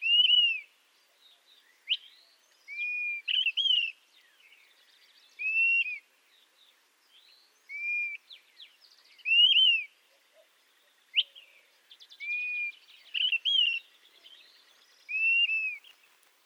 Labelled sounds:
Dusky-capped Flycatcher (Myiarchus tuberculifer)
- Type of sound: dawn song